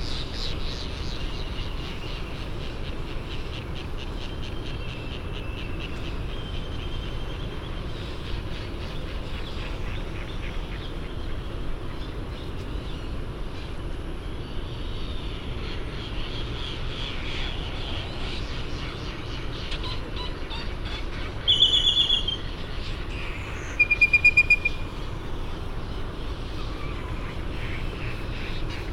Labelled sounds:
Laysan Albatross (Phoebastria immutabilis)
- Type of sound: begging call, call, song
- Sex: female, male
- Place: Sand Island Midway Atoll, United States
- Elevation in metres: 10
- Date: 2012-03-12 21:00
- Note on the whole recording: Laysan albatross colony soundscape ... first recording back on the island ... roar is the Pacific ... very stormy previous days